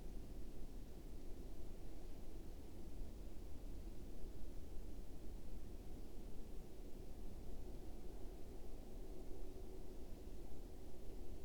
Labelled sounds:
Great Grey Owl (Strix nebulosa)
- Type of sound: song